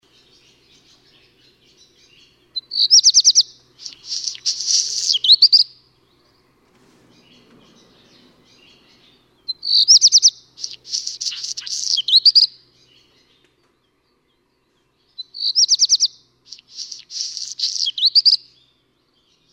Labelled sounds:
Black Redstart (Phoenicurus ochruros)
- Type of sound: song
- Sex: male
- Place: Bellaguarda, Les Garrigues, Catalunya, Spain
- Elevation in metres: 650
- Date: 2019-04-16 06:30